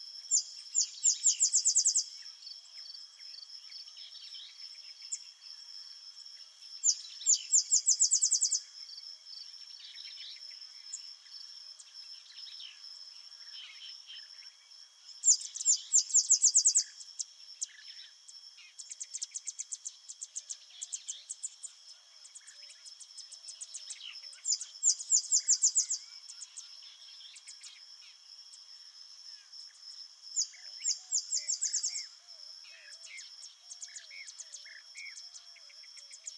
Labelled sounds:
Rufous-winged Sparrow (Peucaea carpalis)
- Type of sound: song